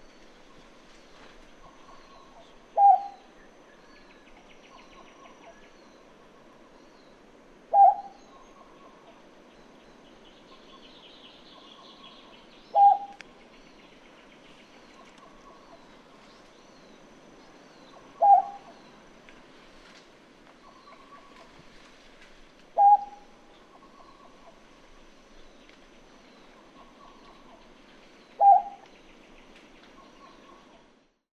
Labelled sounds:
Rufous-headed Ground Roller (Atelornis crossleyi)
- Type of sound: song